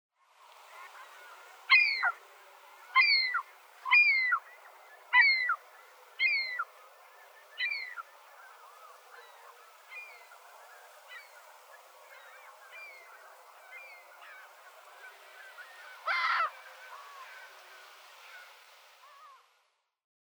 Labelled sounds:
Ring-billed Gull (Larus delawarensis)
- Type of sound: flight call
- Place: Ramer Lake, Calipatria, Imperial County, California, United States
- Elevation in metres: -50
- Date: 2013-02-27 15:37